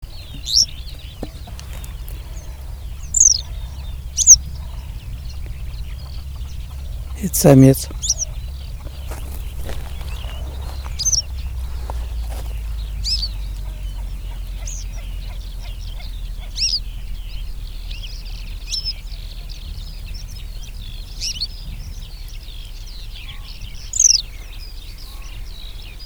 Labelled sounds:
Western Yellow Wagtail (Motacilla flava)
- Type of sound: call
- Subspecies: beema
- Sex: male
- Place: Abzelilovskiy rayon, Respublika Bashkortostan, Russian Federation
- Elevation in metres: 400
- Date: 2016-05-06 07:00